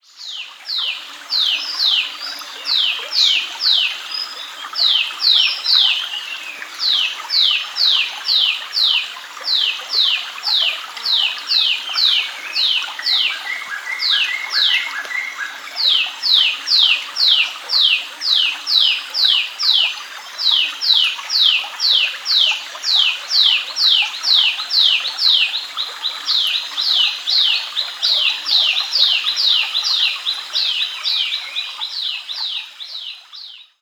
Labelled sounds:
Buff-breasted Babbler (Pellorneum tickelli)
- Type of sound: song
- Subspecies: fulvum
- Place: Yai Tai Moo 5 Community Forest, Muang Yai, Wiang Kaen District, Chiang Rai, Thailand
- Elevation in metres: 440
- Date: 2023-05-07 07:12